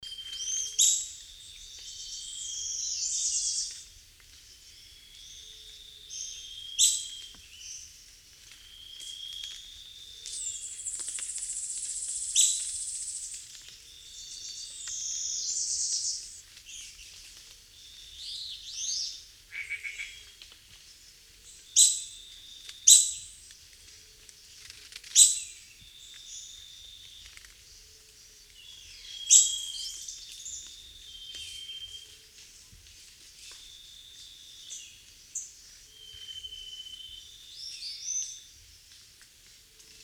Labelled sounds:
Montane Foliage-gleaner (Anabacerthia striaticollis)
- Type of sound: call
- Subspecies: anxia
- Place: El Dorado Lodge, Santa Marta, Magdalena, Colombia
- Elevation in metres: 1850
- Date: 2019-06-02 17:03